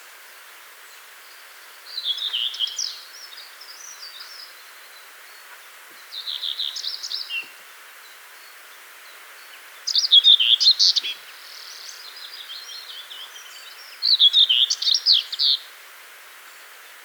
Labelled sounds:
Common Whitethroat (Curruca communis)
- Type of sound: mimicry/imitation, song
- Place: MOAN, Senja, Troms og Finnmark, Norway
- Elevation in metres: 30
- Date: 2020-07-04 07:30
- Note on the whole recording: Mixpre3 II Telinga stereo. Same recording as XC574083 and XC574086 but now the whole sequence. ID'ed as Common whitethroat but clearly mimic Common redstart ++ or am I completely wrong?